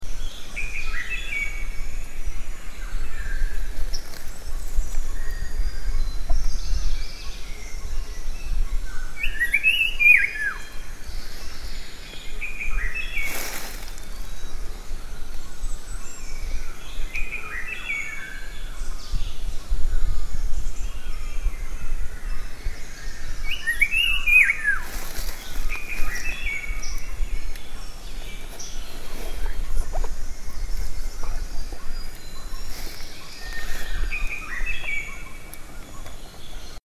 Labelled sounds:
Sikkim Wedge-billed Babbler (Stachyris humei)
- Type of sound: song
- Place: Yongkala, Bhutan
- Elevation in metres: 1600
- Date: 2011-06-04 5:30